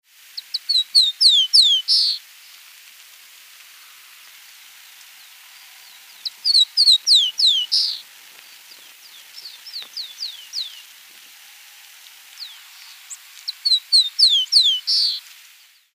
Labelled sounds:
Rufous-collared Sparrow (Zonotrichia capensis)
- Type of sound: song
- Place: Cuesta de Los Terneros, San Rafael, Mendoza, Argentina
- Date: 2004-02-13